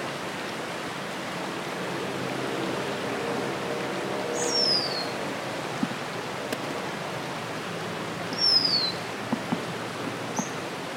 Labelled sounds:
Plumbeous-backed Thrush (Turdus reevei)
- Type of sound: call